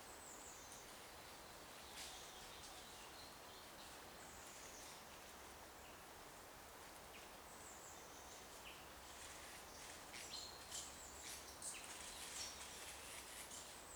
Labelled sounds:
Eurasian Wren (Troglodytes troglodytes)
- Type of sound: song